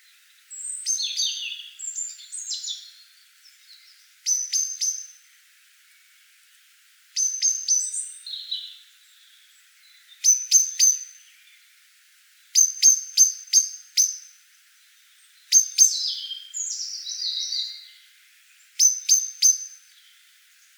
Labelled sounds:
Common Blackbird (Turdus merula)